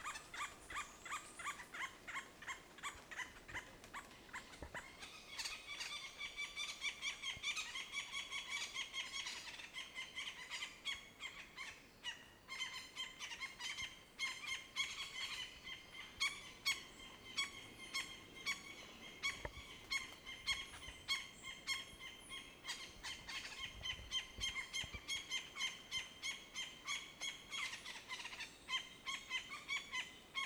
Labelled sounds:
Puerto Rican Woodpecker (Melanerpes portoricensis)
- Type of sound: call
- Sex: female, male
- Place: Bosque Estatal Cambalache, Puerto Rico
- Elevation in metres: 30
- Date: 2014-11-25 16:00
- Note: A pair of birds, male and female, interacting, excited